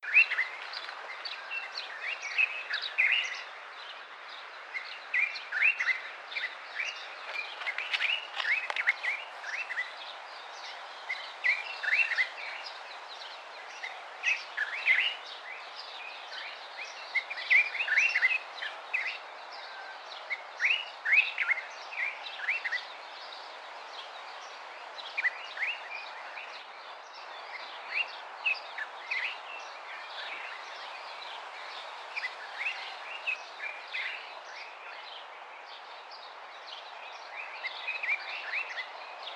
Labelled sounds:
Dark-capped Bulbul (Pycnonotus tricolor)
- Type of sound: song
- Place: Marracuene, Maputo, Mozambique
- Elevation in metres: 10
- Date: 2019-12-21 05:30